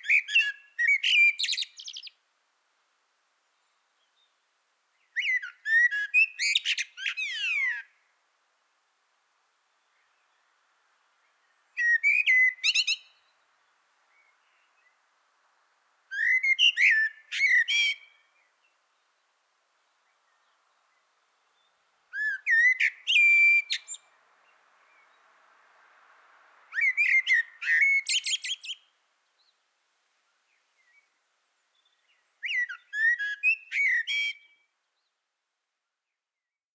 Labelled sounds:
Common Blackbird (Turdus merula)
- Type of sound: song